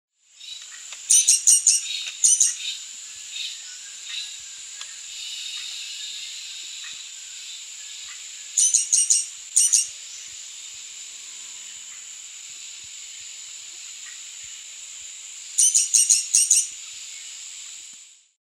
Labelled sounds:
White-chested Emerald (Chrysuronia brevirostris)
- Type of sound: song
- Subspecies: chionopectus
- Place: Caño Colorado, Monagas 0 -, Venezuela
- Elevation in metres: 20
- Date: 1994-05-22